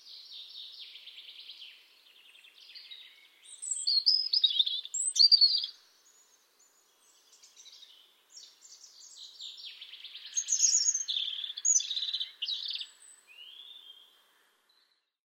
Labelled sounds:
European Robin (Erithacus rubecula)